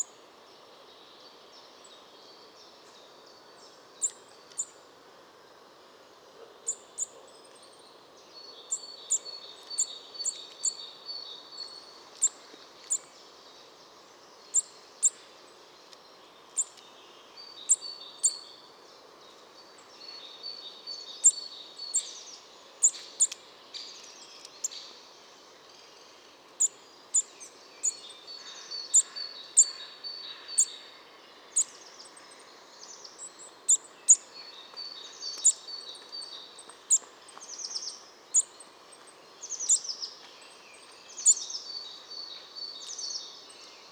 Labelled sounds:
Eurasian Nuthatch (Sitta europaea)